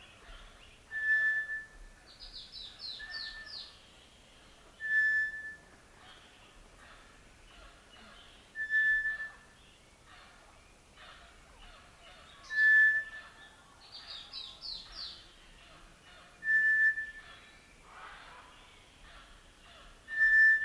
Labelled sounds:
Cinereous Tinamou (Crypturellus cinereus)
- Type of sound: song